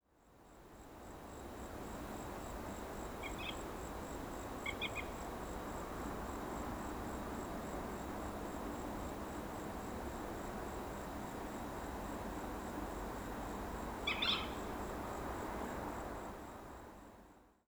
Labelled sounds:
Common Moorhen (Gallinula chloropus)
- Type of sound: call, flight call, nocturnal flight call
- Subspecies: chloropus
- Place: Tianlin Community, Shanghai, China
- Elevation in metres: 10
- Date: 2023-05-25 00:59